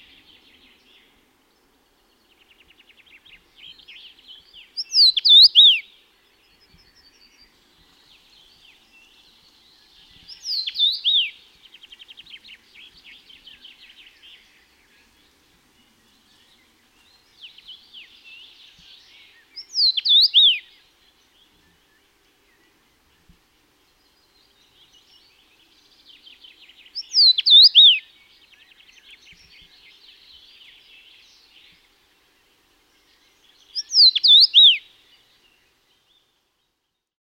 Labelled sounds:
Common Rosefinch (Carpodacus erythrinus)
- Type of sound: song